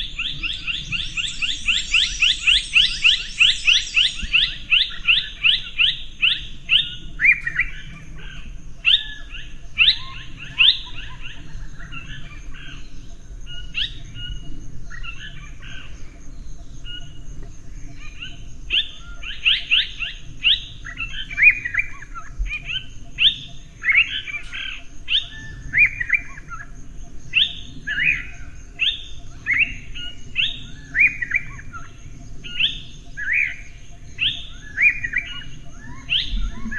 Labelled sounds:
Yellow-browed Bulbul (Acritillas indica)
- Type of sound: call